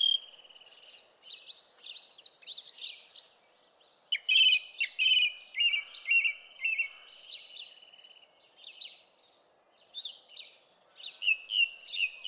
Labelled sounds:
Song Thrush (Turdus philomelos)